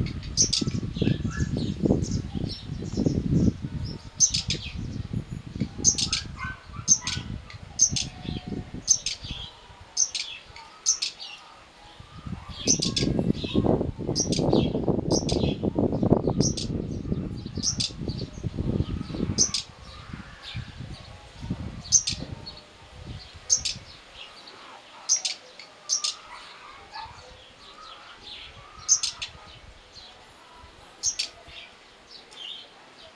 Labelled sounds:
Black Redstart (Phoenicurus ochruros)
- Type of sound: begging call